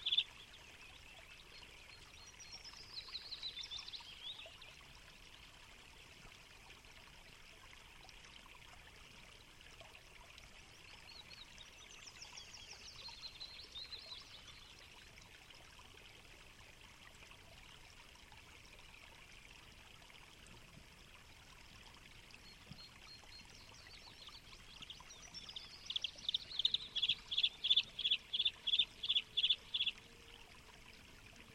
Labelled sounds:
Bluethroat (Luscinia svecica)
- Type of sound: song